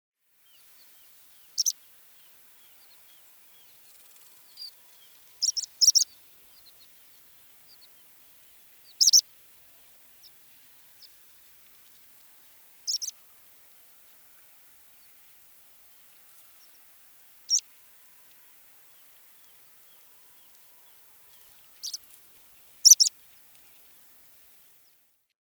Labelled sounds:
Horned Lark (Eremophila alpestris)
- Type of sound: call
- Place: Fiesta Island, San Diego, California, United States
- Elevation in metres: 0
- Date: 2020-12-12 09:46